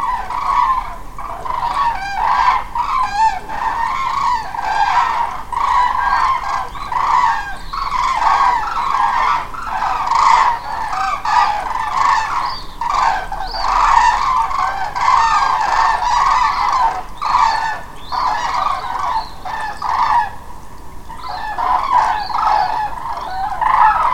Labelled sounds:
Common Crane (Grus grus)